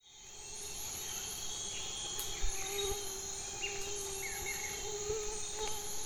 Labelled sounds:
Ocellated Woodcreeper (Xiphorhynchus ocellatus)
- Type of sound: call
- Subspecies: perplexus
- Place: Amazon Refuge, San Juan de Yanayacu, Loreto, Peru
- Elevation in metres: 110
- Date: 2014-10-20 05:44
- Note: On restinga in floodplain